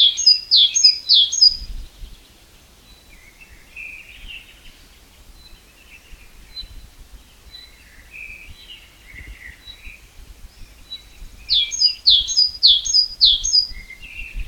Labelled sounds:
Great Tit (Parus major)
- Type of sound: song